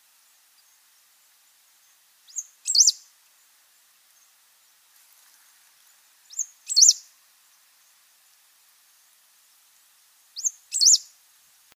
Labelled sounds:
Serra Finch (Embernagra longicauda)
- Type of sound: song